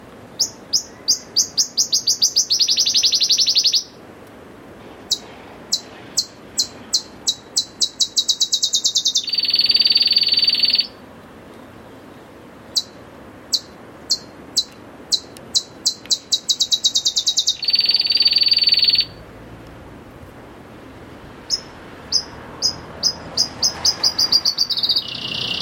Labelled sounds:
Knysna Warbler (Bradypterus sylvaticus)
- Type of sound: song
- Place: Port Alfred, Western District, Eastern Cape, South Africa
- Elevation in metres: 80
- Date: 2014-11-29 10:30
- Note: Bird seen flitting around in thick bush near a river